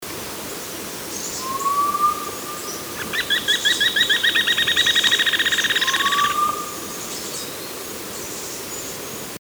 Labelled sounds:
Darjeeling Woodpecker (Dendrocopos darjellensis)
- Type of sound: call, song
- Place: Sunderview, Eaglenest, Arunachal Pradesh, India
- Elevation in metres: 2400
- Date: 2019-04-23 09:30